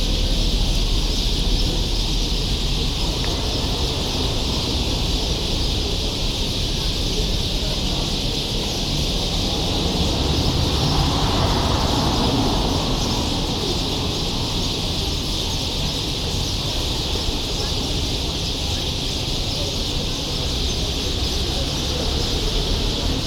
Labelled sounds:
House Sparrow (Passer domesticus)
- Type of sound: song